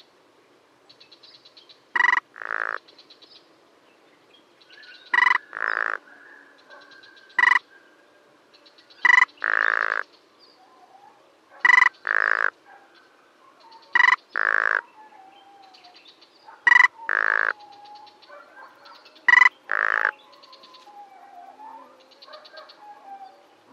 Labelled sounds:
Swinhoe's Rail (Coturnicops exquisitus)
- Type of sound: song